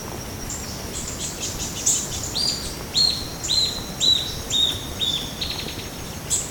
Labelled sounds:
Olivaceous Woodcreeper (Sittasomus griseicapillus)
- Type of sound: song
- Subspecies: sylviellus
- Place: Parque Provincial Cruce Caballero, Misiones, Argentina
- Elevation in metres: 650
- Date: 2019-03-23 19:00